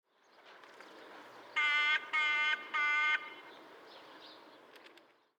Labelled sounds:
Hooded Crow (Corvus cornix)
- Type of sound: call
- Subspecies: sharpii
- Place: Shiraz, Fars Province, Iran
- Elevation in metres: 1600
- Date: 2017-04-06 09:48